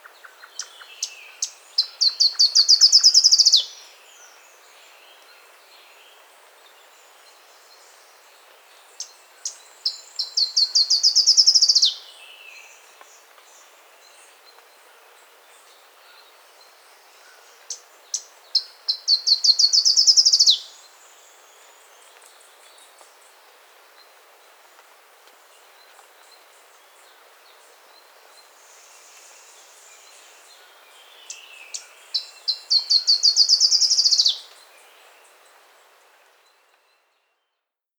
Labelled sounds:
Black-crested Warbler (Myiothlypis nigrocristata)
- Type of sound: song
- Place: Cabanas San Isidro, Cosanga Valley, Ecuador
- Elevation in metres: 2000
- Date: 2017-09-16 07:30